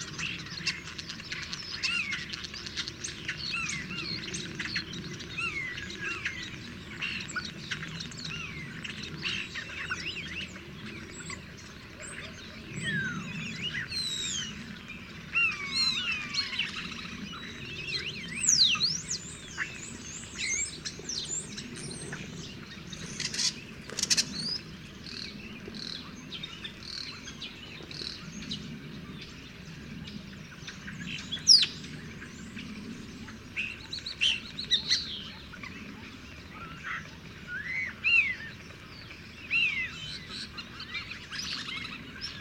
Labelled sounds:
Common Starling (Sturnus vulgaris)